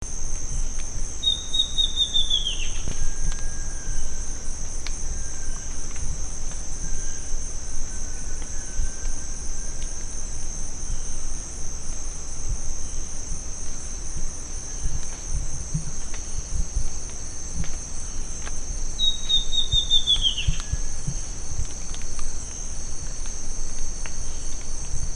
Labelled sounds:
Southern Chestnut-tailed Antbird (Sciaphylax hemimelaena)
- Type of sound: song
- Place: Ramal Seringal Cachoeira, Xapuri, Acre, Brazil
- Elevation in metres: 260
- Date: 2013-06-23 07:00